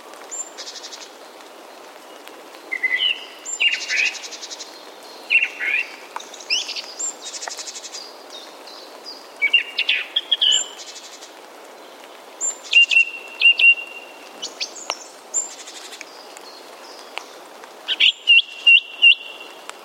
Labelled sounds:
Song Thrush (Turdus philomelos)
- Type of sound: song